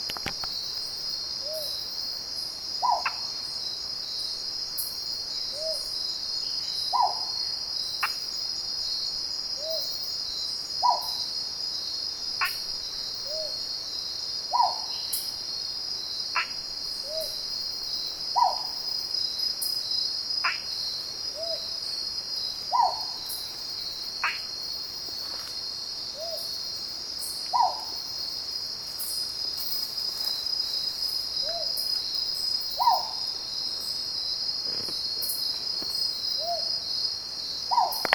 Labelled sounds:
Luzon Hawk-Owl (Ninox philippensis)
- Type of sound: call
- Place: Sibaliw Research Station Panay, Philippines
- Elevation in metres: 800
- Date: 2018-04-25 20:00